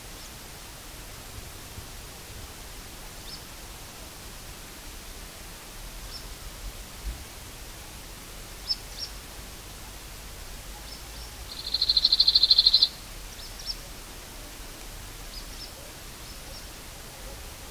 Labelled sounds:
Cirl Bunting (Emberiza cirlus)
- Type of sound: song